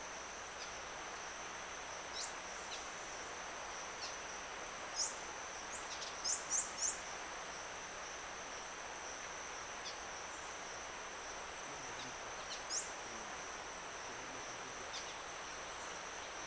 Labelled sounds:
White-shouldered Tanager (Loriotus luctuosus)
- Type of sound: call
- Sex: male
- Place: Reserva Natural Cañon del Río Claro “ El Refugio”, Antioquia, Colombia
- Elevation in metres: 350
- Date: 2009-10-24 14:40
- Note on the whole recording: Borde de bosque..Reference:OHMABA1702